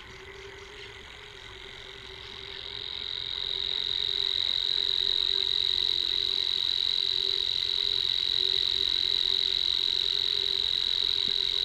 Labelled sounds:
Savi's Warbler (Locustella luscinioides)
- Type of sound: song